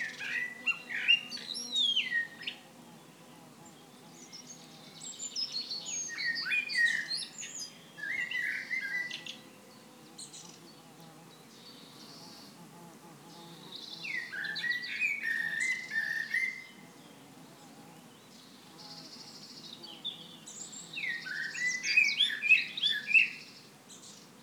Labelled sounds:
Common Blackbird (Turdus merula)
- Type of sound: song